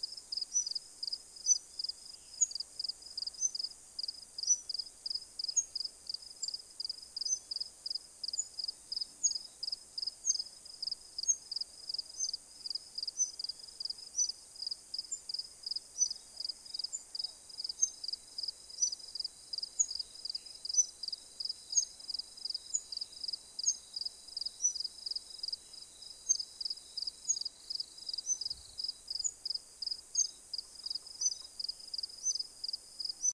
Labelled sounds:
Blue-throated Mountaingem (Lampornis clemenciae)
- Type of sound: song